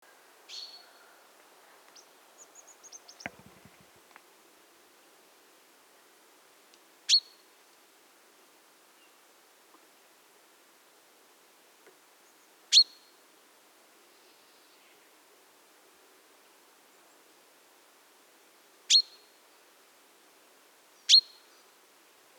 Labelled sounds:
Common Chaffinch (Fringilla coelebs)
- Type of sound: alarm call
- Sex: male
- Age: adult
- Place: Val-Maravel, Drôme, Auvergne-Rhône-Alpes, France
- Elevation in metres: 1400
- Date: 2019-11-01 11:00